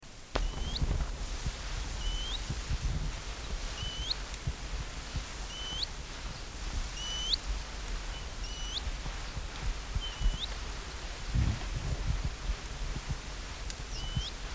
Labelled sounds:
Scribble-tailed Canastero (Asthenes maculicauda)
- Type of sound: call, song
- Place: Tucuman; El Infiernillo, Argentina
- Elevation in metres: 3200
- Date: 2003-02-12
- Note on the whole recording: Previously published on AVoCet as AV7913. Certainty: 100%. ID determined by: not specifically indicated; recordist normally sees birds recorded and indicates if any question; matches knowns. GPS: estimate from Google Earth. digitized from cassette